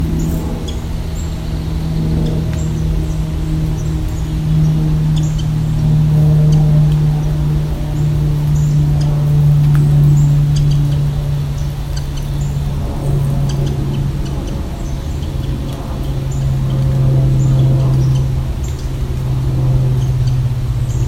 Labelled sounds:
Winter Wren (Troglodytes hiemalis)
- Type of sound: call
- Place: Teatown Lake Reservation, Croton, New York, United States
- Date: 2020-10-12 18:00